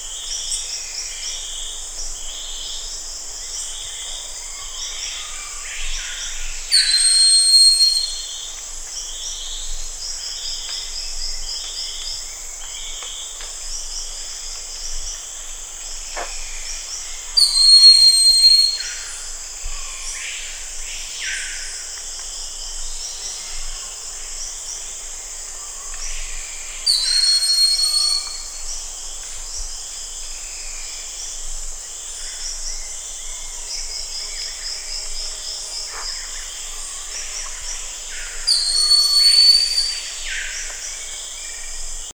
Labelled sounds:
Broad-winged Hawk (Buteo platypterus)
- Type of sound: song